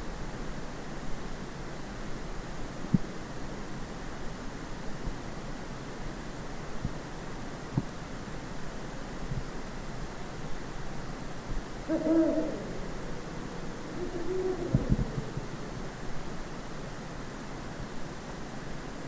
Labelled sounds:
Lesser Horned Owl (Bubo magellanicus)
- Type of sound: song